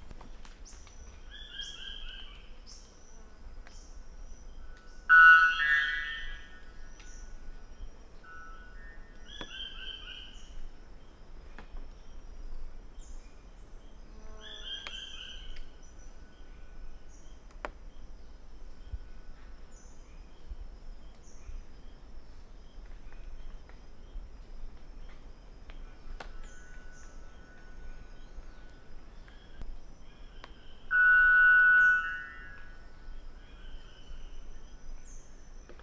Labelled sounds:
White Bellbird (Procnias albus)
- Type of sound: song